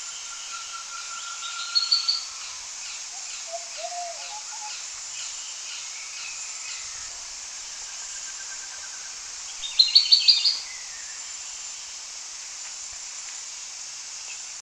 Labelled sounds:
Wedge-billed Woodcreeper (Glyphorynchus spirurus)
- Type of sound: song